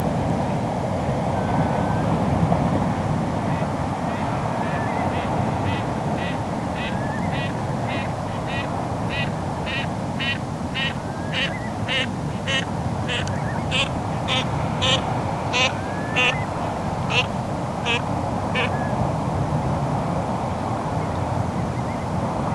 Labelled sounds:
Eurasian Teal (Anas crecca)
- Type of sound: nocturnal flight call
- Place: Ireland (near Ballyvoge), Cork, County Cork, Ireland
- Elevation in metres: 50
- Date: 2021-09-20 03:00